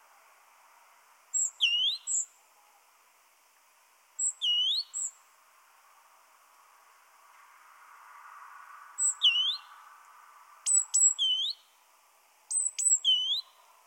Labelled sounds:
Great Tit (Parus major)